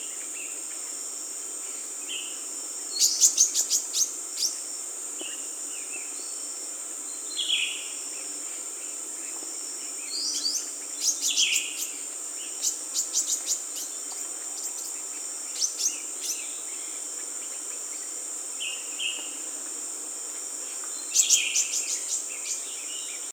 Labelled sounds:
Plain Sunbird (Anthreptes simplex)
- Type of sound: call